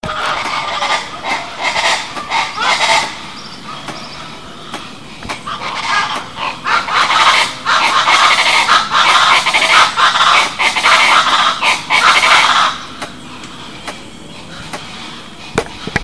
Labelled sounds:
Colombian Chachalaca (Ortalis columbiana)
- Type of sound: song
- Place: El Valle, Rionegro, Antioquia, Colombia
- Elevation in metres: 2100
- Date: 2021-01-07 07:00